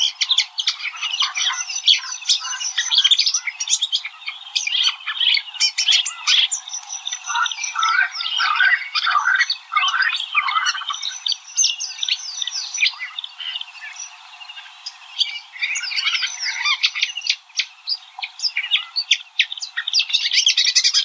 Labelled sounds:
Marsh Warbler (Acrocephalus palustris)
- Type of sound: song
- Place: Klerksdorp, Southern DC, North West, South Africa
- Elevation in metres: 1300
- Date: 2019-01-13 05:30
- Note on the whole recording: Bird with long song from thick brush